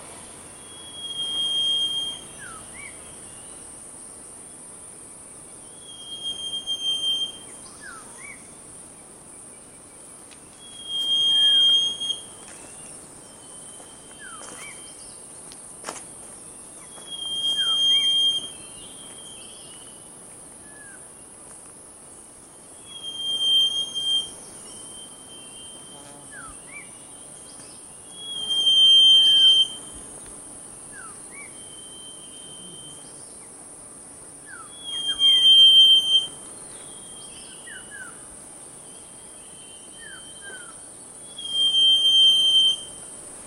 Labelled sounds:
Green Cochoa (Cochoa viridis)
- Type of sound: song
- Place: Mishmi Hills, below Mayodia Guest House & IB, Arunachal Pradesh, India
- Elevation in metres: 2000
- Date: 2014-04-29 08:30